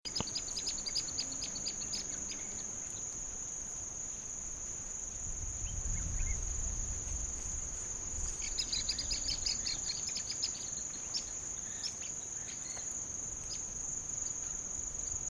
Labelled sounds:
Little Bee-eater (Merops pusillus)
- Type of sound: song
- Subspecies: meridionalis
- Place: Lazy J Ranch, Lusaka, Zambia
- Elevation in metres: 1311
- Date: 2012-06-23